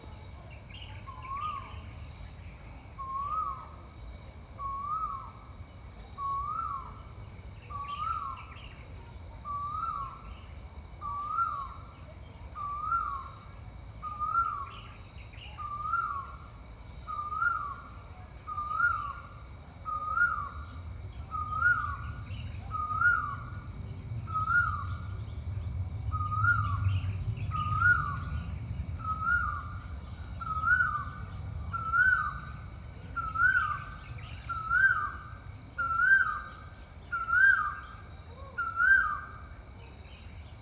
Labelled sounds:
Asian Koel (Eudynamys scolopaceus)
- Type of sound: call
- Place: Zhaomushan Forest Park, Chongqing, Chongqing, China
- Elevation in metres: 300
- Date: 2022-05-29 18:30